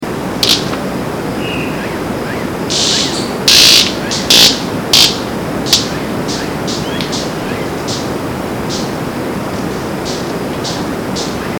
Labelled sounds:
White-bearded Manakin (Manacus manacus)
- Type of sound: lekking
- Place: Guarau, Peruibe, Sao Paulo, Brazil
- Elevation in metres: 5
- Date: 2007-09-22 8:30